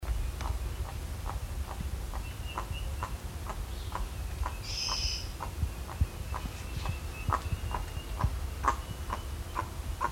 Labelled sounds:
White-throated Toucanet (Aulacorhynchus albivitta)
- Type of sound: song
- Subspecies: lautus
- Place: Magdalena: San Lorenzo ridge, Sierra Nevada de Santa Marta, Colombia
- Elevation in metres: 2580
- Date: 2007-02-03 09:30